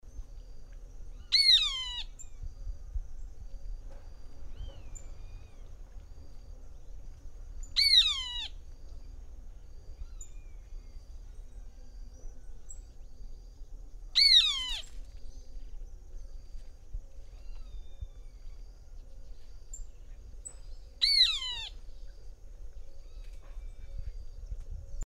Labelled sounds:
Blackish Rail (Pardirallus nigricans)
- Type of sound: call
- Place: Belo Oriente, Belo Oriente, Minas Gerais, Brazil
- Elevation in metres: 260
- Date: 2015-07-04 11:00